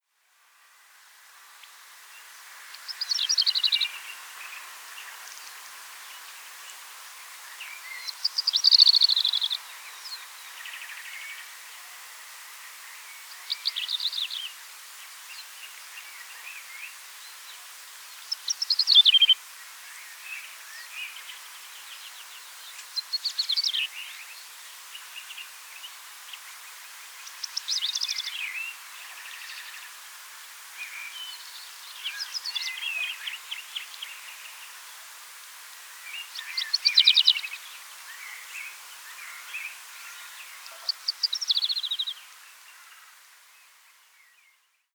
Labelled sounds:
Greater Short-toed Lark (Calandrella brachydactyla)
- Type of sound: song
- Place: Isola della Scala, Verona, Veneto, Italy
- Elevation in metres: 30
- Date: 2013-05-05 10:30